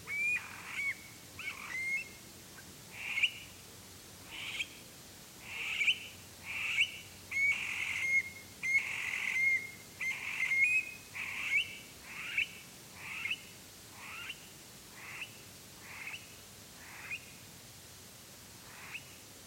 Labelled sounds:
Eurasian Stone-curlew (Burhinus oedicnemus)